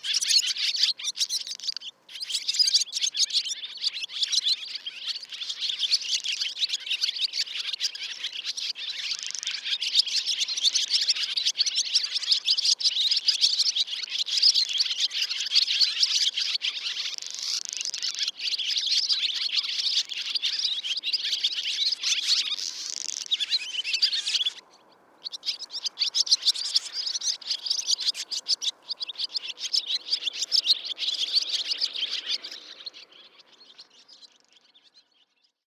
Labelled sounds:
Barn Swallow (Hirundo rustica)
- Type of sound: call